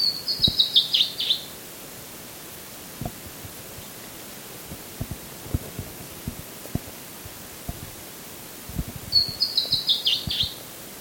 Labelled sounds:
Bertoni's Antbird (Drymophila rubricollis)
- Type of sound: song